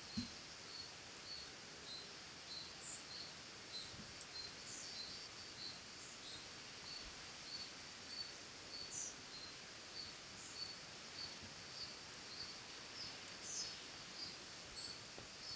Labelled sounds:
Mediterranean Flycatcher (Muscicapa tyrrhenica)
- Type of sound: call